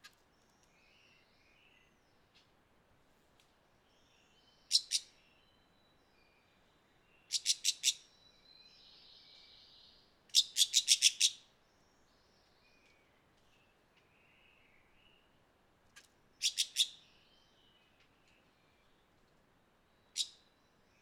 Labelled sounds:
Yellow-billed Blue Magpie (Urocissa flavirostris)
- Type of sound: call